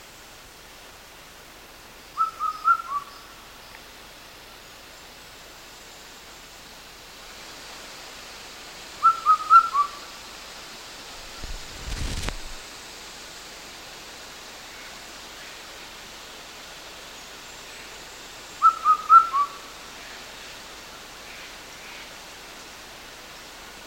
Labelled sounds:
Indian Cuckoo (Cuculus micropterus)
- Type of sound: song